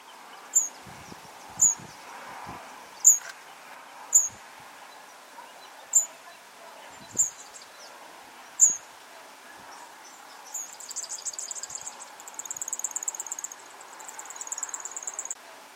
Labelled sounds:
Yellow Bishop (Euplectes capensis)
- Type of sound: song
- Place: Grahamstown, Western District, Eastern Cape, South Africa
- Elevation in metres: 650
- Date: 2017-11-04 09:00
- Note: Male bird seen calling from a small shrub near a pan with long grass in Spring. The beginning of the sound clip has its single note call but towards the end it has the sizzling call and the male was fluffing out his yellow back feathers while doing this